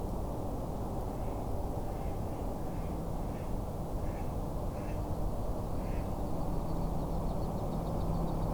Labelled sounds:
Mallard (Anas platyrhynchos)
- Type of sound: nocturnal flight call
- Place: Great Britain (near Huddersfield), West Yorkshire, England, United Kingdom
- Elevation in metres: 150
- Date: 2021-03-04 00:30